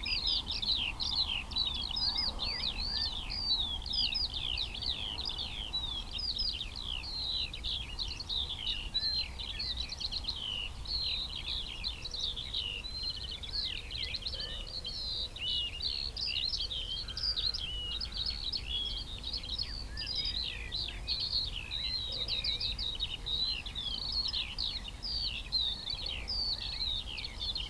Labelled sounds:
Eurasian Skylark (Alauda arvensis)
- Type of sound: song